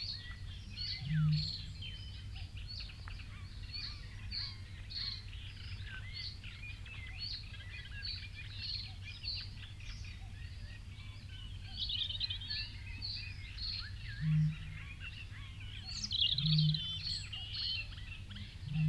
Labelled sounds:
Eurasian Bittern (Botaurus stellaris)
- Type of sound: song